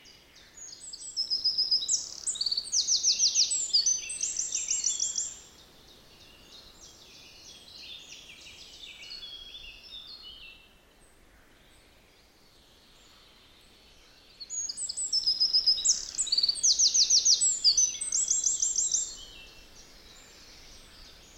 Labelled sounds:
Eurasian Wren (Troglodytes troglodytes)
- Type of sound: song
- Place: Gmina Stare Babice (near Buda), warszawski zachodni, mazowieckie, Poland
- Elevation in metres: 80
- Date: 2019-05-28 06:30